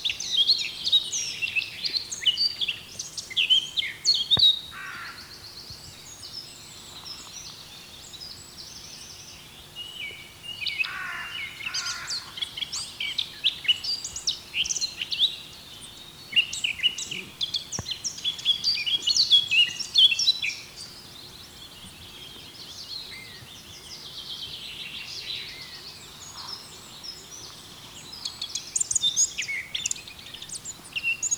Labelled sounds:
Eurasian Blackcap (Sylvia atricapilla)
- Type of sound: song